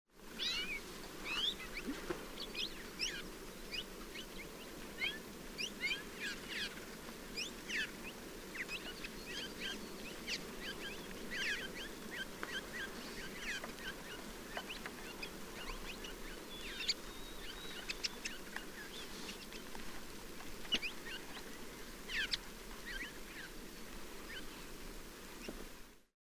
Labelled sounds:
Mongolian Finch (Bucanetes mongolicus)
- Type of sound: call
- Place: Sogety Valley, Kazakhstan
- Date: 2023-05-19 15:30